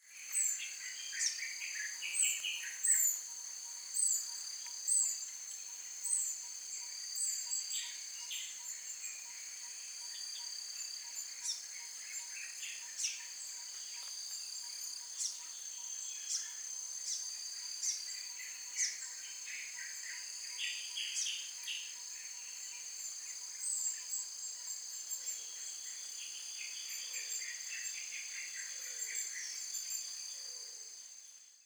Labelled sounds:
Dusky Crimsonwing (Cryptospiza jacksoni)
- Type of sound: call
- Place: Kibira Forest NP (Teza), Burundi
- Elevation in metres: 2200
- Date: 2019-07-14 12:30